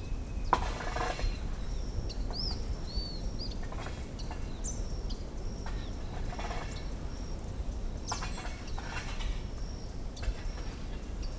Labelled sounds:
Rufous-thighed Kite (Harpagus diodon)
- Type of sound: song